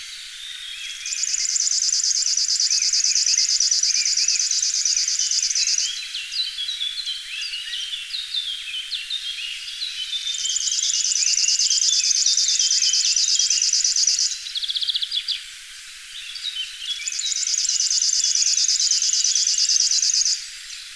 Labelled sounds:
River Warbler (Locustella fluviatilis)
- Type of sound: song
- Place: Biosphärenreservat Spreewald (near Burg), Brandenburg, Germany
- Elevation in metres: 60
- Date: 2013-05-20 07:00